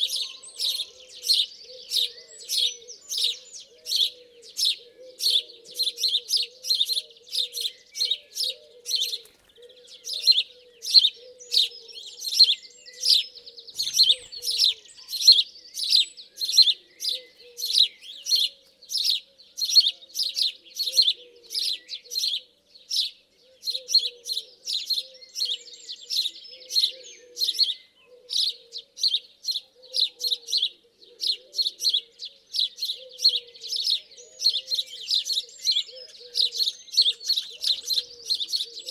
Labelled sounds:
House Sparrow (Passer domesticus)
- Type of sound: call